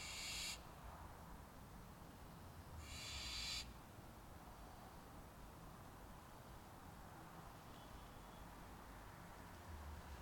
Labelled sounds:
Western Barn Owl (Tyto alba)